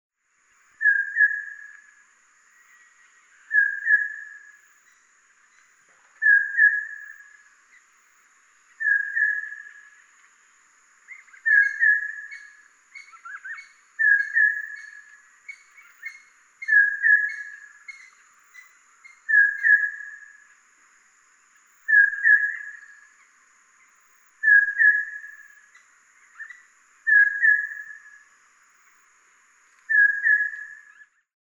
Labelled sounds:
Moustached Hawk-Cuckoo (Hierococcyx vagans)
- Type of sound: song
- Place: Kawag Danum, Sabah, Borneo, Malaysia
- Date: 2017-02-15 09:00